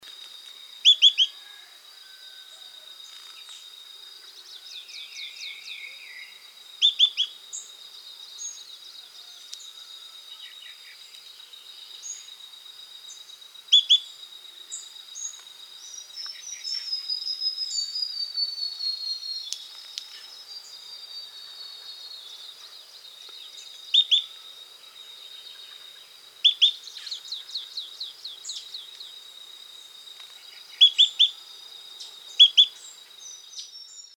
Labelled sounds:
Hangnest Tody-Tyrant (Hemitriccus nidipendulus)
- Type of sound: call
- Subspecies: paulistus
- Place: Tiradentes, MG, Brazil
- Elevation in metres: 900
- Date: 2001-03-16 06:08
- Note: Trail up Serra de Sao Jose. Low scrub